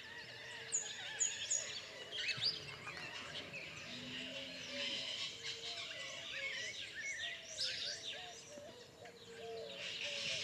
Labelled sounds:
White-fronted Amazon (Amazona albifrons)
- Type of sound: call